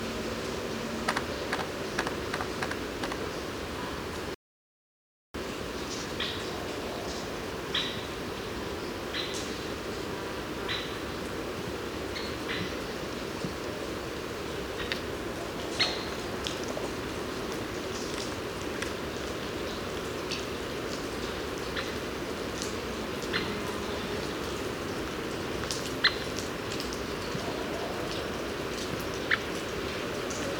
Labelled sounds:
White-backed Woodpecker (Dendrocopos leucotos)
- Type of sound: call, pecking
- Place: Heping District, Taichung City, Taiwan
- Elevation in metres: 900
- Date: 2021-02-01 15:30